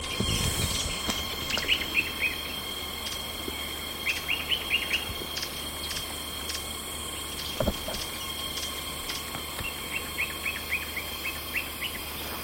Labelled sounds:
Emperor Fairywren (Malurus cyanocephalus)
- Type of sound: song
- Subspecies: cyanocephalus
- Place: Tangguh, West Papua, Indonesia
- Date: 2002-03-25 11:00